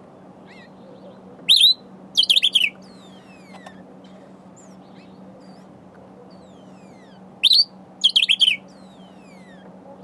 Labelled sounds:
Sombre Greenbul (Andropadus importunus)
- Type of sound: song